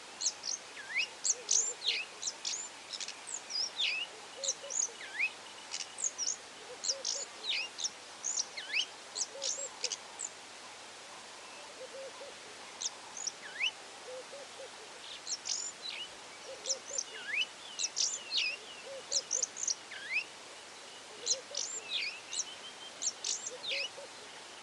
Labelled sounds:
Fiscal Flycatcher (Melaenornis silens)
- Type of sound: song